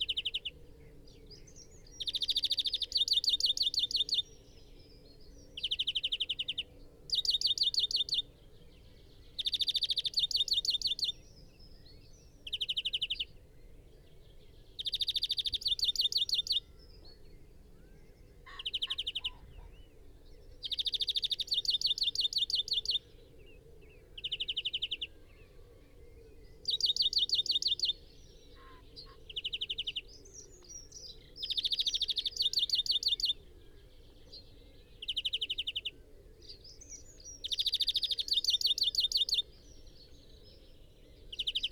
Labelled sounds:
European Greenfinch (Chloris chloris)
- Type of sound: song